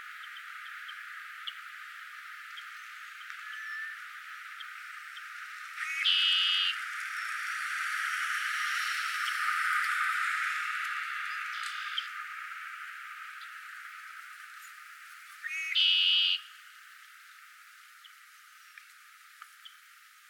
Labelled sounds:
Red-winged Blackbird (Agelaius phoeniceus)
- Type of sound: song